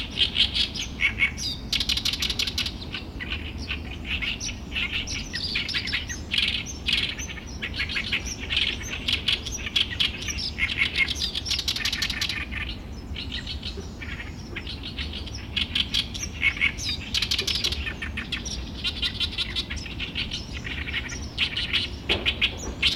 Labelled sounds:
Oriental Reed Warbler (Acrocephalus orientalis)
- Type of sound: song